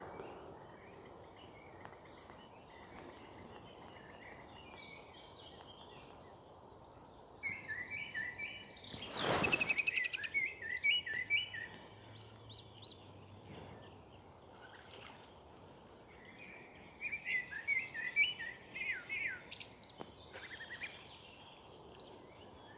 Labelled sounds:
Little Grebe (Tachybaptus ruficollis)
- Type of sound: begging call
- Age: nestling
- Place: Lektorsstigen (near Stockholm), Stockholm Municipality, Stockholms län, Sweden
- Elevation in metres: 20
- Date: 2021-05-28 07:00